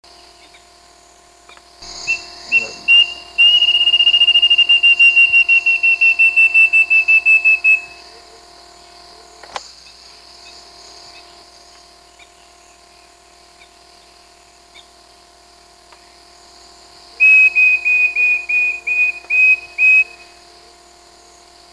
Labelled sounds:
Wing-banded Wren (Microcerculus bambla)
- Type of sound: song
- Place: am Peru Rio Curaray, Loreto
- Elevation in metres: 190
- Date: 2008-04-14 6:30